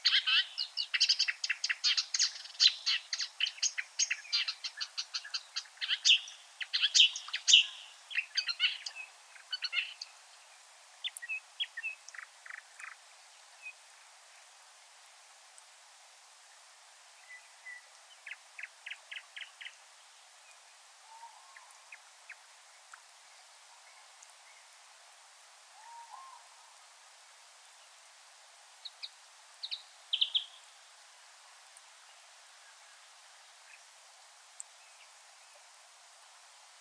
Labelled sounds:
Marsh Warbler (Acrocephalus palustris)
- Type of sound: song